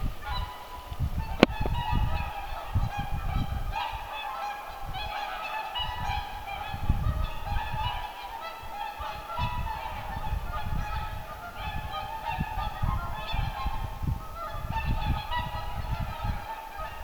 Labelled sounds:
Whooper Swan (Cygnus cygnus)
- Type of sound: alarm call, call
- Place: Gmina Milicz, milicki, Województwo dolnośląskie, Poland
- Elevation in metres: 110
- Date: 2019-12-27 15:18
- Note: Comments: Flock of birds flying by. Same birds as in XC513920. Recording modifications: Not-edited. Recorded using Olympus LS-P1. Habitat (inc. vegetation and level): Ploughed field. Behaviour: Birds flying by. Sex (with ID cues): N/A. Weather and other conditions: Cloudy afternoon. Comments on other birds: N/A